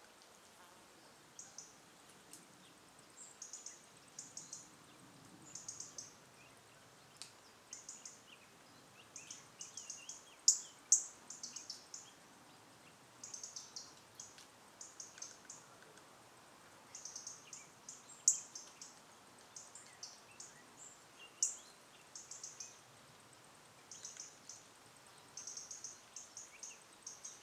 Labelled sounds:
European Robin (Erithacus rubecula)
- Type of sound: call